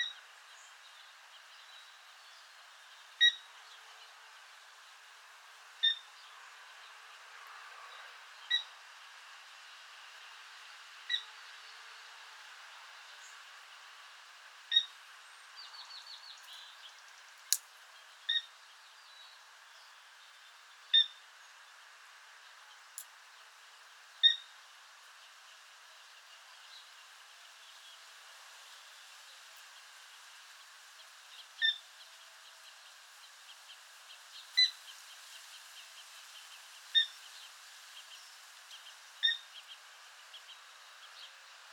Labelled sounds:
Sora (Porzana carolina)
- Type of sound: call